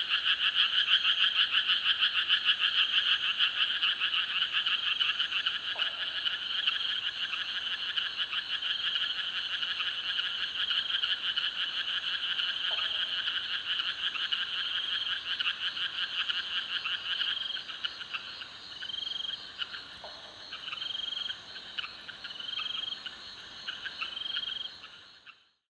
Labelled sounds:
Broad-palmed Frog (Litoria latopalmata)
- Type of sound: advertisement call